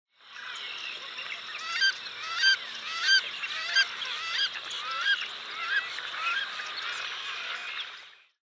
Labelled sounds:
Wood Duck (Aix sponsa)
- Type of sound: flight call
- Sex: female
- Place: Viera Wetlands, Florida, United States
- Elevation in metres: 10
- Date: 2014-02-22 07:28
- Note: female call from pair in flight over marsh